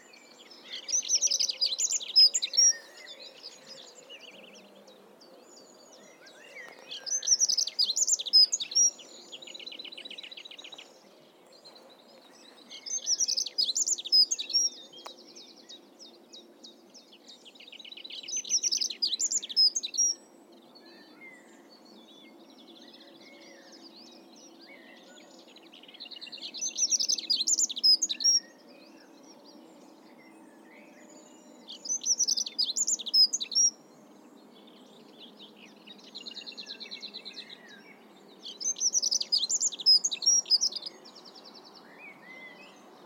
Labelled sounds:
Dunnock (Prunella modularis)
- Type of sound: song
- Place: Basildon District (near Billericay), Essex, England, United Kingdom
- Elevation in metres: 60
- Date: 2017-05-21 06:30
- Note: Though I saw the bird, it was against the light and I couldn't make out any markings. It was a smallish passerine, singing from a small tree in an area of bushes, small trees and grass. The recording has not been altered in any way. Thanks to Willem-Pier Vellinga for pointing me in the right direction with the ID of this recording